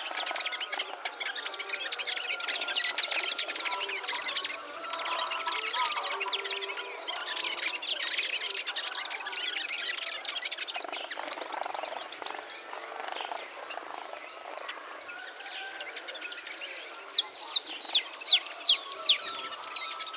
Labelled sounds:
Tacazze Sunbird (Nectarinia tacazze)